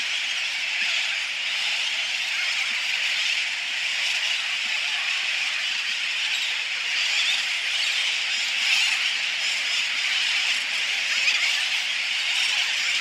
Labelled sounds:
Sooty Tern (Onychoprion fuscatus)
- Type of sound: call